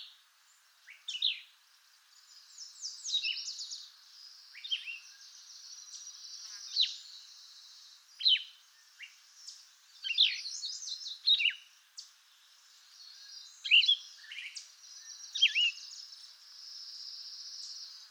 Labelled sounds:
Plumbeous Vireo (Vireo plumbeus)
- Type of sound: song